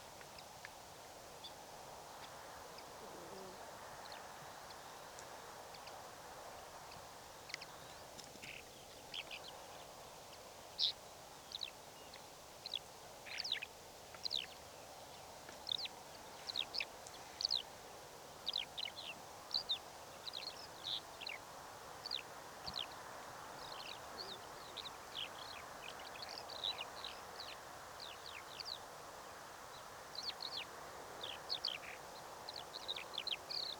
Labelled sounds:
Calandra Lark (Melanocorypha calandra)